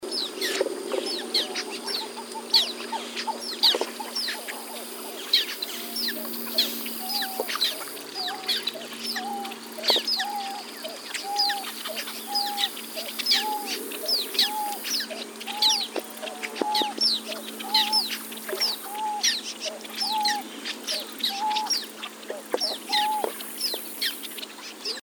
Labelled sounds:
Pied-billed Grebe (Podilymbus podiceps)
- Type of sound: song
- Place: Lacassine NWR, Cameron Parish, LA, United States
- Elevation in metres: 0
- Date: 2012-08-05 10:30
- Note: Natural song from unseen bird a bit off-mic in fresh water marsh